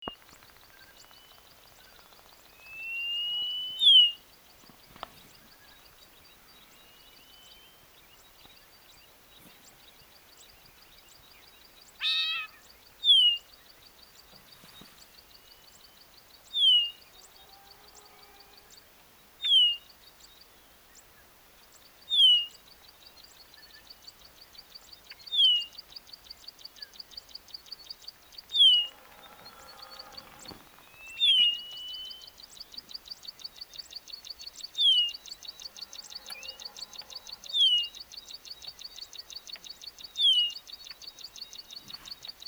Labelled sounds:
Cape Longclaw (Macronyx capensis)
- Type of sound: call
- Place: Kromdraai, Dewetsdorp area, Free State, South Africa
- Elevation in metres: 1500
- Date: 2022-02-26 07:00